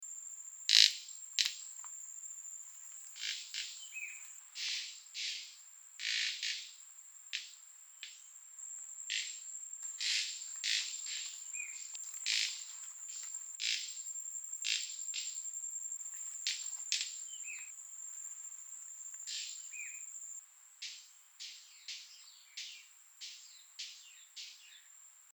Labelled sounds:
White-bearded Manakin (Manacus manacus)
- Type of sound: song
- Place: Rio Silanche Bird Sanctuary, Puerto Quito, Pichincha, Ecuador
- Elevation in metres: 400
- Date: 2021-10-24 10:00